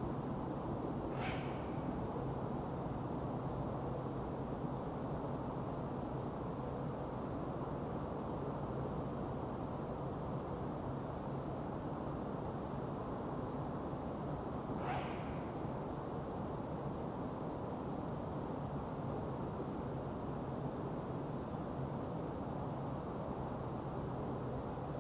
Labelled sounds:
Ural Owl (Strix uralensis)
- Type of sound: call